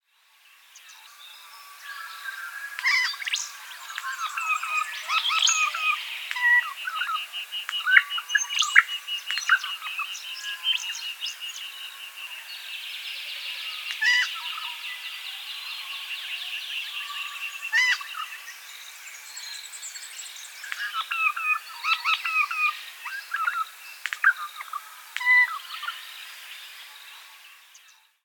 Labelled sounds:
Regent Honeyeater (Anthochaera phrygia)
- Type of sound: call, song
- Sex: male
- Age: adult
- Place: Hulks Road, Merriwa, New South Wales, Australia
- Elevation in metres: 320
- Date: 2016-11-26 10:30
- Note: Unbanded, unpaired adult male. Typical Blue Mountains-Hunter song phrases and mewing calls, but with slightly unusual female-like squawks at 0:02, 0:13 and 0:17. High pass filter applied